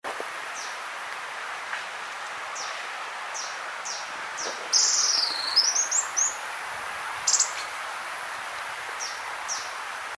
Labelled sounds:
Marble-faced Bristle Tyrant (Pogonotriccus ophthalmicus)
- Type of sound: call, song
- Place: Downhill from Tandayapa Bird Lodge, Pichincha, Ecuador
- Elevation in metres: 1800
- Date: 2017-11-17 10:00
- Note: About 30ft away in a tree along a road on forest edge